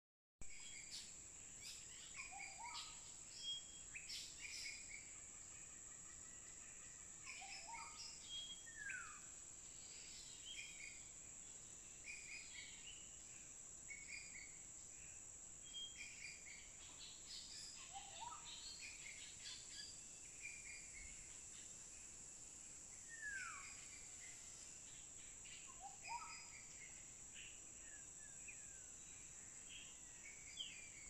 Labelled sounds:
Gola Malimbe (Malimbus ballmanni)
- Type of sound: call
- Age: adult
- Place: Tjeh, Wedjah, Sinoe, Liberia
- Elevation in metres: 120
- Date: 2022-04-28 10:00